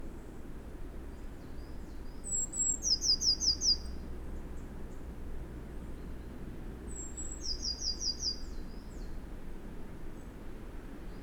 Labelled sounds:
Great Tit (Parus major)
- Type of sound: song
- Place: Dervaig, Argyll and Bute, Scotland, United Kingdom
- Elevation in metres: 0
- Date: 2013-04-18 15:31